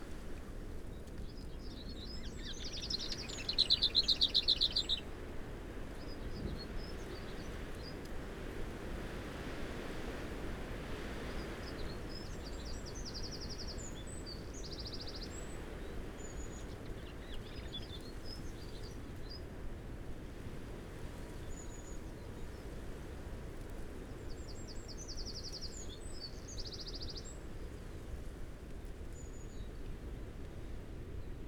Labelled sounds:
Lesser Whitethroat (Curruca curruca)
- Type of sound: song
- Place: Ryedale District (near West Lutton), North Yorkshire, England, United Kingdom
- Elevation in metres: 100
- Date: 2017-05-01 07:34